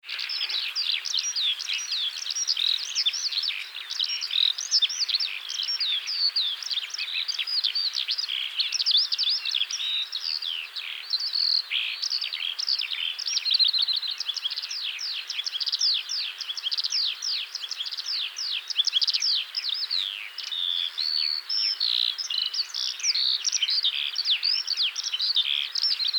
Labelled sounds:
Eurasian Skylark (Alauda arvensis)
- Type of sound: song
- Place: Gmina Radzanów, Mława County (near Wróblewo, Mława County), Mława County, Masovian Voivodeship, Poland
- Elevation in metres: 110
- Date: 2014-03-28 10:30